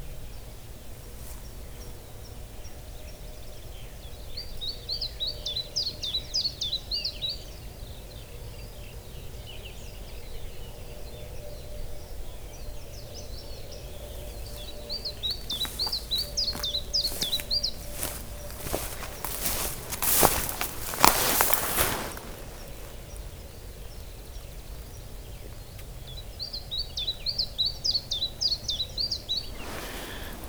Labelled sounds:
Common Chiffchaff (Phylloscopus collybita)
- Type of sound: song